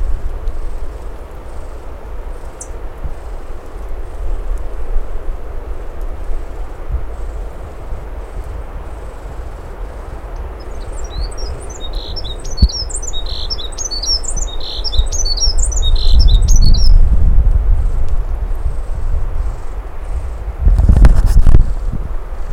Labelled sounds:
Timberline Wren (Thryorchilus browni)
- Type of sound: song